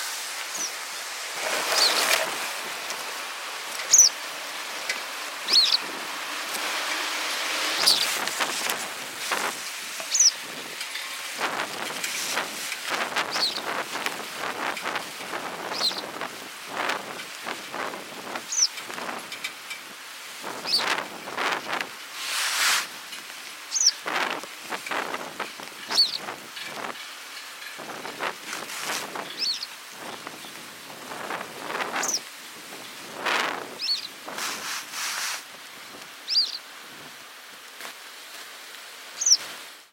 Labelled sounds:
Western Yellow Wagtail (Motacilla flava)
- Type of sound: call